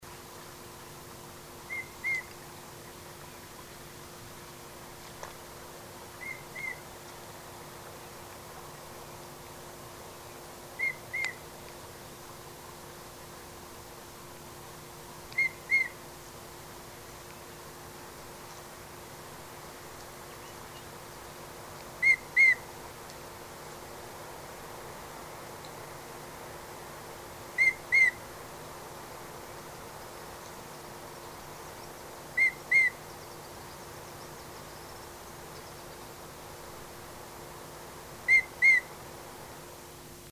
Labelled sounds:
Urubamba Antpitta (Grallaria occabambae)
- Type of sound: call
- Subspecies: occabambae
- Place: Cusco: below Abra Málaga: Canchaillo: San Luis restaurant, Peru
- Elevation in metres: 3000
- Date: 1983-12-04